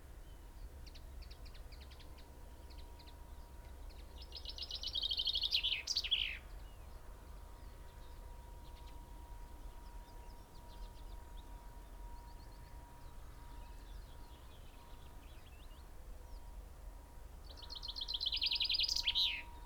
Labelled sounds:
Common Chaffinch (Fringilla coelebs)